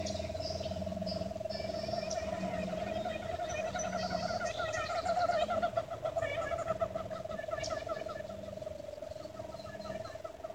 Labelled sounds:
Lesser Nighthawk (Chordeiles acutipennis)
- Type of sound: call, song
- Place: Laguna Division Conservation Area, Yuma County, Arizona, United States
- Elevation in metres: 50
- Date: 2020-05-20 05:30